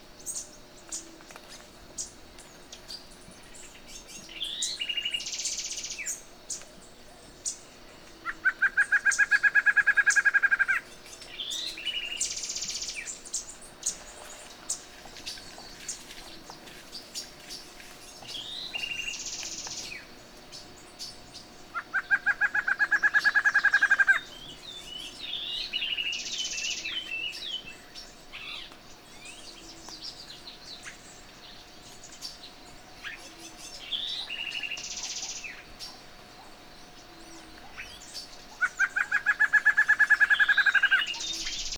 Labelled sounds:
Lined Antshrike (Thamnophilus tenuepunctatus)
- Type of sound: song